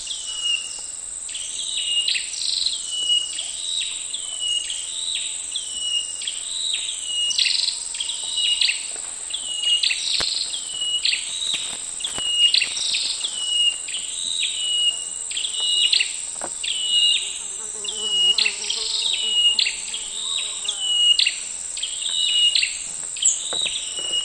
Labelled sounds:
Ashy Tailorbird (Orthotomus ruficeps)
- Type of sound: call
- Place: Lower Kinabatangan River, Sabah, Borneo, Malaysia
- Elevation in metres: 10
- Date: 2015-11-11 09:00